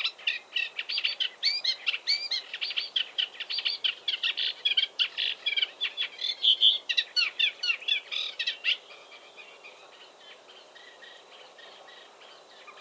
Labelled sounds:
Eurasian Reed Warbler (Acrocephalus scirpaceus)
- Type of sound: song